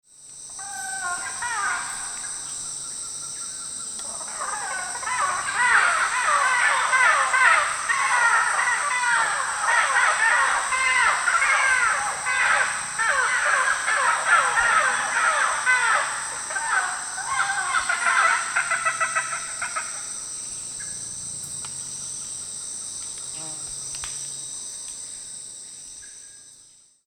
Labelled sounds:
Red-throated Caracara (Ibycter americanus)
- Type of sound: call
- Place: Maripasoula, Grand Inini, French Guiana
- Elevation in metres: 90
- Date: 2011-09-28